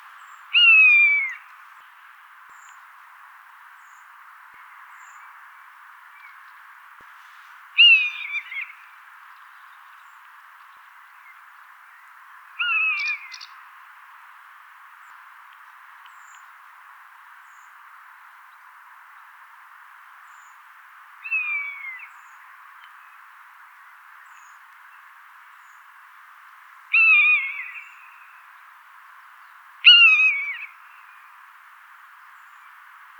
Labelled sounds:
Common Buzzard (Buteo buteo)
- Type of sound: flight call
- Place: Murlo, Provincia di Siena, Toscana, Italy
- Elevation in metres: 170
- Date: 2012-04-14 18:00